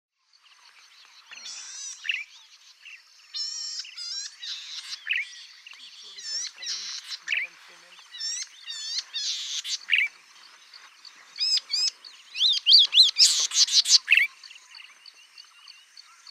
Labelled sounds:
Golden-headed Cisticola (Cisticola exilis)